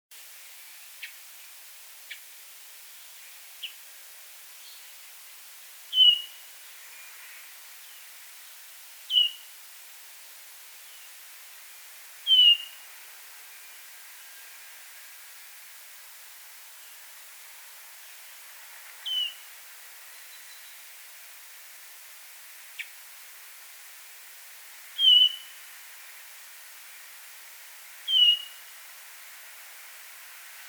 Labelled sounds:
Hermit Thrush (Catharus guttatus)
- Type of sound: chuck, flight call
- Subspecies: faxoni
- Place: Elsen's Hill, DuPage County, Illinois, United States
- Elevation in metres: 240
- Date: 2016-11-11 07:25
- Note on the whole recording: Begins with quiet chuck calls, followed by louder whistles. Also heard is the presumed (very quiet) subsong of another individual in the same area